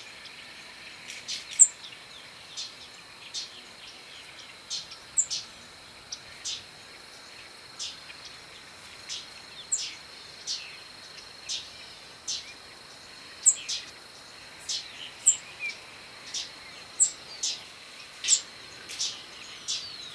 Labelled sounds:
Western Spindalis (Spindalis zena)